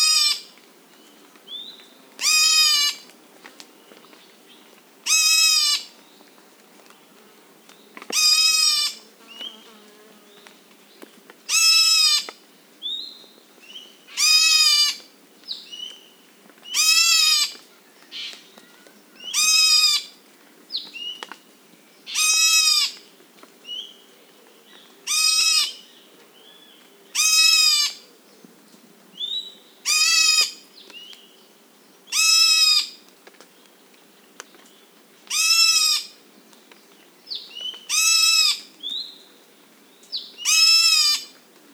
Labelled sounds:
Black Bulbul (Hypsipetes leucocephalus)
- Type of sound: call